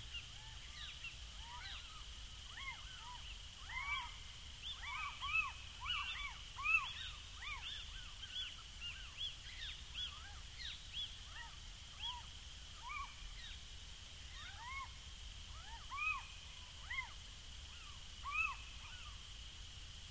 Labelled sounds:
Little Owl (Athene noctua)